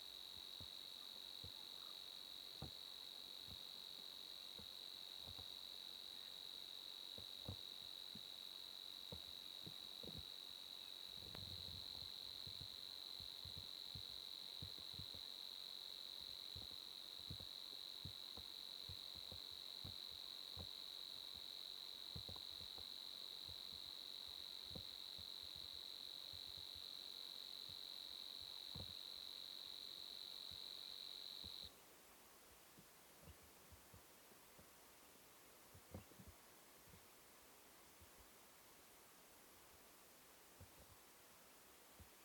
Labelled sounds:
Savi's Warbler (Locustella luscinioides)
- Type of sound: song